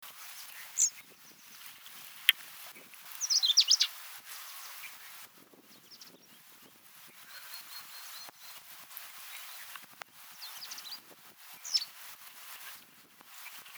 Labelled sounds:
Indian Robin (Copsychus fulicatus)
- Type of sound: call
- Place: Annahalli, Ramanagara, Karnataka, India
- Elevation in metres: 800
- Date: 2018-02-11 10:00
- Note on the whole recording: I am not sure if I selected the correct location on the google map. The recording was made near Ramnanagra city, also called Silk City by locals. The vulture reserve is nearby with big rock hills. The reserve will be familiar to movie fans as the site were the film Passage to India by E.M.Forster was filmed. The recording was made about 250 meters from the road, west of the small parking lot